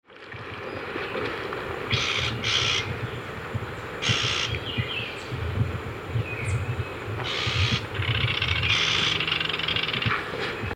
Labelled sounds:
Bay Wren (Cantorchilus nigricapillus)
- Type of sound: alarm, pb
- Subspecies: nigricapillus
- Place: Esmeraldas: Mache-Chindul Hills: Estación Biológica Jatun Sacha Bilsa, Ecuador
- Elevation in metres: 600
- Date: 1997-02-10 10:50